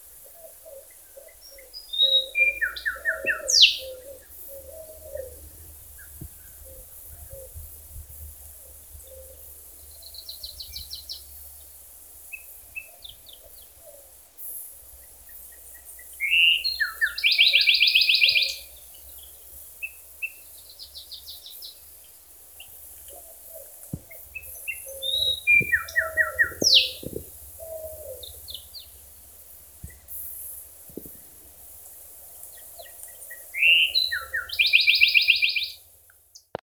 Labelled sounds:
Banded Wren (Thryophilus pleurostictus)
- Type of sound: song